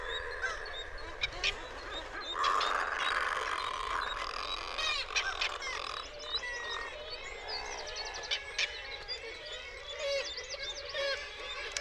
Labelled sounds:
Razorbill (Alca torda)
- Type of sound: call
- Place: Wicklow, County Wicklow, Ireland
- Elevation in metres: 0
- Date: 2022-05-03 6:00